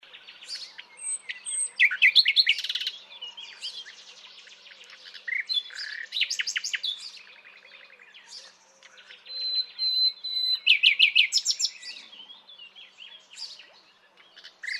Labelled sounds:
Common Nightingale (Luscinia megarhynchos)
- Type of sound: song
- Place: Estany d'Ivars-Vilasana, El Pla d'Urgell, Catalunya, Spain
- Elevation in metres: 240
- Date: 2019-06-08 06:45
- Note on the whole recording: Perched on a poplar